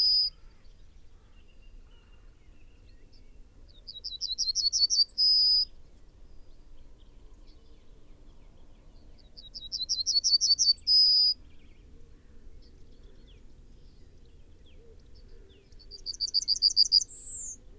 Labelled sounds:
Yellowhammer (Emberiza citrinella)
- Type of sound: song